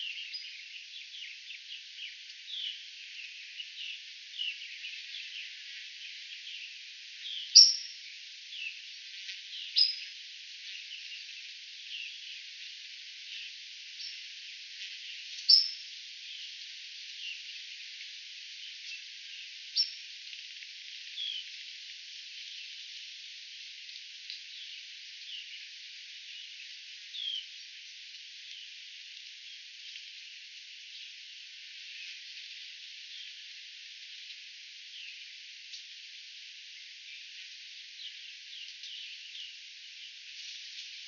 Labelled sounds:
Sharpe's Starling (Poeoptera sharpii)
- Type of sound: call
- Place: Gwassi Hills, Kenya
- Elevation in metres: 2100
- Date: 2012-02-23 14:35